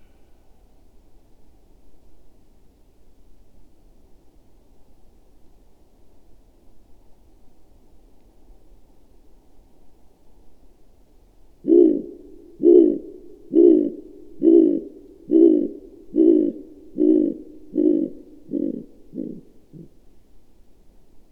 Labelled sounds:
Great Grey Owl (Strix nebulosa)
- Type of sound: song